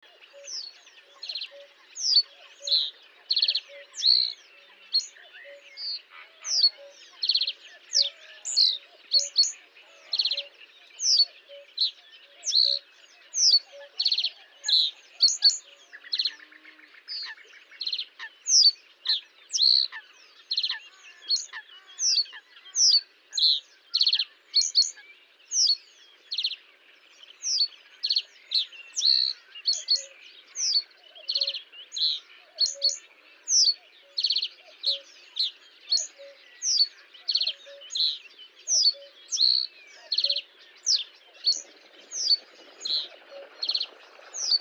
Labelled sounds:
Common Reed Bunting (Emberiza schoeniclus)
- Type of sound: song
- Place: Guermange, Moselle, Lorraine, France
- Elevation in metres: 200
- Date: 2005-06-10